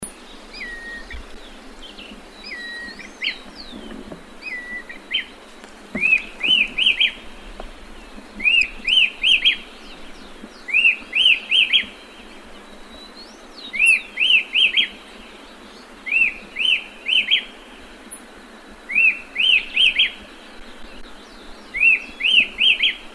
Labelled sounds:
Rufous-tailed Attila (Attila phoenicurus)
- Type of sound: call, song
- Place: APA Capivari Monos, São Paulo, SP, Brazil
- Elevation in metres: 700
- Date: 2010-11-19 07:30
- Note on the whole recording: FNJV 30143